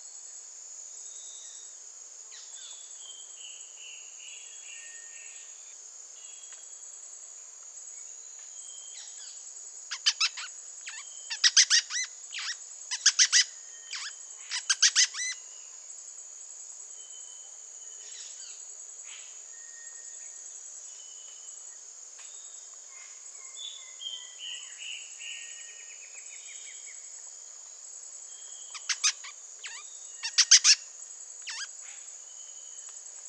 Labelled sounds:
Brown Nunlet (Nonnula brunnea)
- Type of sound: call